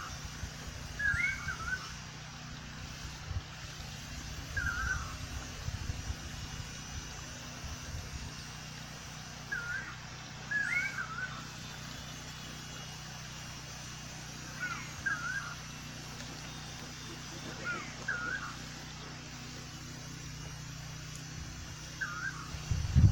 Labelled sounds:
Lance-tailed Manakin (Chiroxiphia lanceolata)
- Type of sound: song